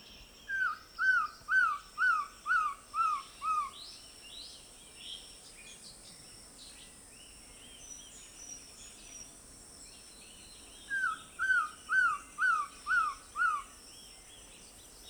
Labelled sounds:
Black-throated Trogon (Trogon rufus)
- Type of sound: song